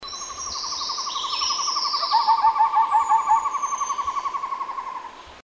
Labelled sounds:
Asian Barred Owlet (Glaucidium cuculoides)
- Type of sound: song
- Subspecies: austerum
- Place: Tingtibi, Zhemgang, Bhutan
- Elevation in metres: 850
- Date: 2012-11-12 16:00
- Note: Calling from deep in the woods up an embankment